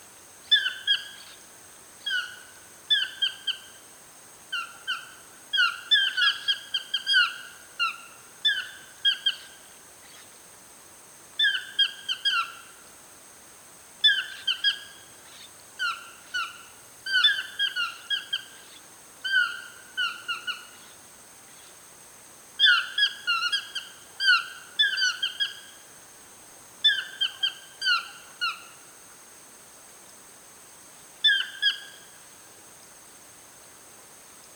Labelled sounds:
Yellow-throated Toucan (Ramphastos ambiguus)